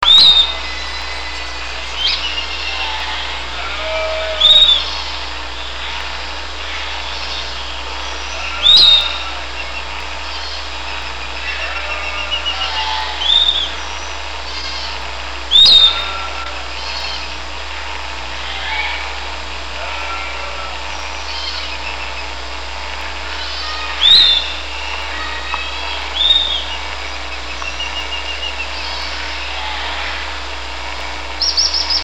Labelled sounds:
Piratic Flycatcher (Legatus leucophaius)
- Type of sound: song
- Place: Parque Dois Irmãos, Recife, Pernambuco, Brazil
- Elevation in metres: 0
- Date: 2004-01-01 8:30